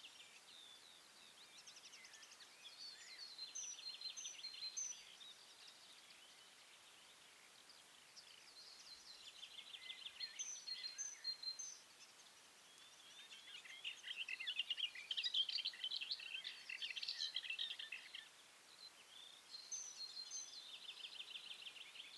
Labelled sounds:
Booted Warbler (Iduna caligata)
- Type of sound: song